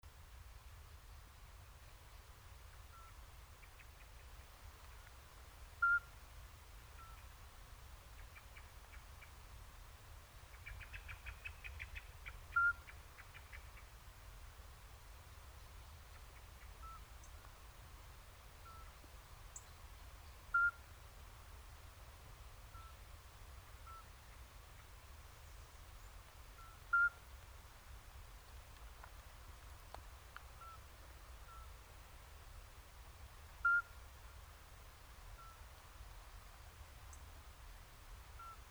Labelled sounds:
Iberian Midwife Toad (Alytes cisternasii)
- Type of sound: advertisement call
- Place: Valle del Guadiato (near Villaviciosa de Córdoba), Córdoba, Andalucía, Spain
- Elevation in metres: 320
- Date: 2024-03-30